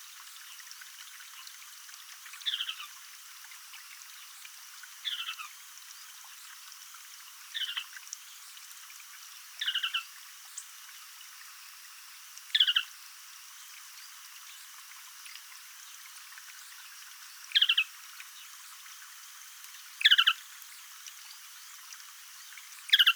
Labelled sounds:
Magellanic Tapaculo (Scytalopus magellanicus)
- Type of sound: song